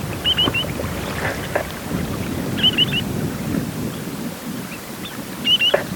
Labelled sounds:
Terek Sandpiper (Xenus cinereus)
- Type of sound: call
- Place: Narin Nuur, Dornod, Mongolia
- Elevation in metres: 600
- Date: 2019-07-17 09:00